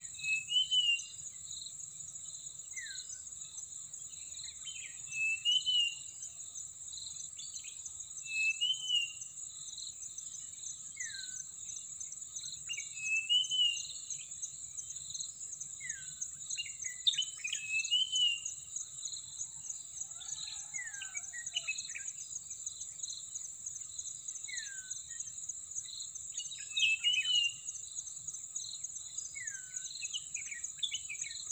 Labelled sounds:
Common Iora (Aegithina tiphia)
- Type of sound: call
- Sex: male
- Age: adult
- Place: My House, Ranvi, Ratnagiri, Maharashtra, India
- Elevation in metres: 130
- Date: 2022-09-04 10:00